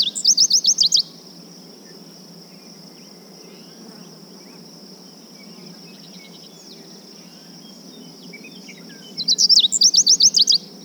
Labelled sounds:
Lazuli Bunting (Passerina amoena)
- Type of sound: song